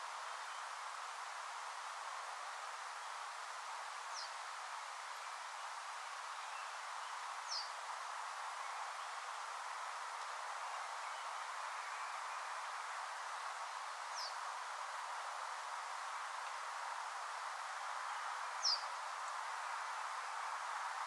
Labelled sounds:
Common Reed Bunting (Emberiza schoeniclus)
- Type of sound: anthropogenic, nocturnal flight call
- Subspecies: schoeniclus
- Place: Stratford-on-Avon District (near Earlswood), Warwickshire, England, United Kingdom
- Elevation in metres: 140
- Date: 2022-04-27 04:40
- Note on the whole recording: High Pass Filter (1000 hz / 24 db) applied to this recording of Reed Bunting(s) flying through a suburban garden. They breed within a kilometre of the recording site.. Common Blackbird can be heard distantly singing in the background